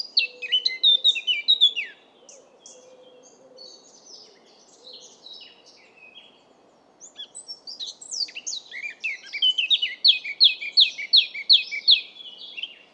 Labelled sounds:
Eurasian Blackcap (Sylvia atricapilla)
- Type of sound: song